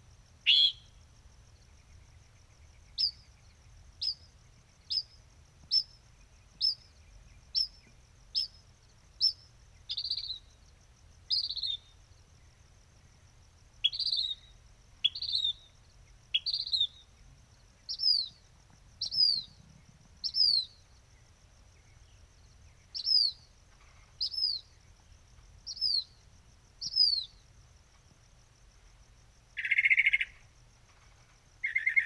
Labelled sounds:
Northern Mockingbird (Mimus polyglottos)
- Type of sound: song